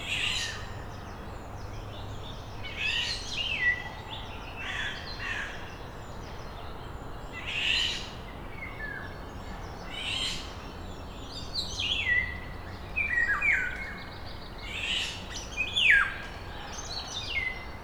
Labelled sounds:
Eurasian Golden Oriole (Oriolus oriolus)